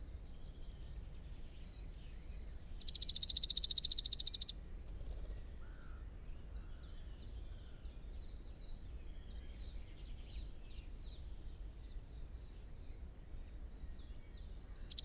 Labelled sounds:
Cirl Bunting (Emberiza cirlus)
- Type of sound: song
- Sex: male
- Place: Oberrotweil, Kaiserstuhl, Freiburg, Baden-Württemberg, Germany
- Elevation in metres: 240
- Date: 2019-03-28 07:17